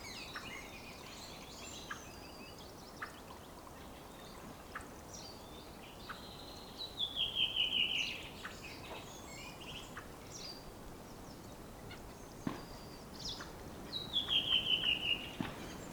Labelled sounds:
Redwing (Turdus iliacus)
- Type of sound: song